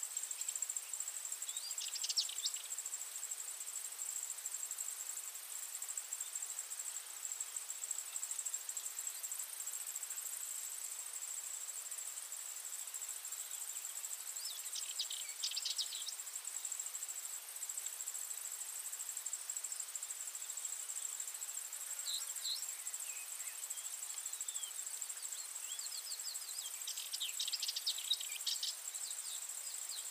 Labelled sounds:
Sardinian Warbler (Curruca melanocephala)